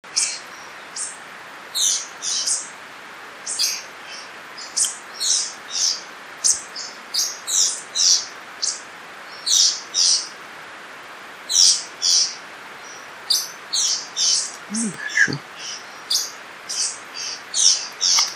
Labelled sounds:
Star-throated Antwren (Rhopias gularis)
- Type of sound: song
- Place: Trilha dos Tucanos, Tapirai, São Paulo, Brazil
- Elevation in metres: 750
- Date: 2018-09-10 8:39